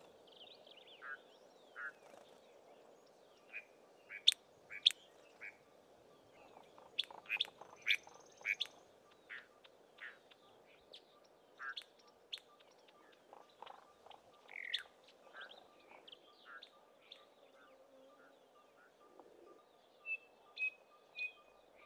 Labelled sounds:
Chinspot Batis (Batis molitor)
- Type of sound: song